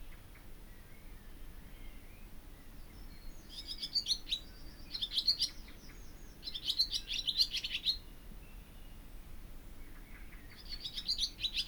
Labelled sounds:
Barn Swallow (Hirundo rustica)
- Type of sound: song